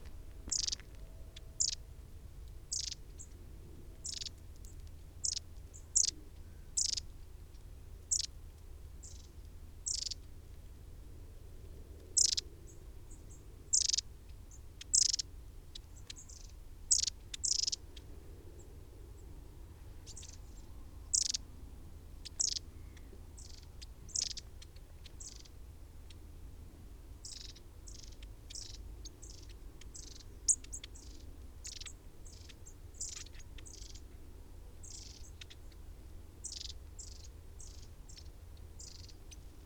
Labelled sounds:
Long-tailed Tit (Aegithalos caudatus)
- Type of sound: call
- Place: Ryedale District (near West Lutton), North Yorkshire, England, United Kingdom
- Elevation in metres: 100
- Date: 2015-10-13 08:06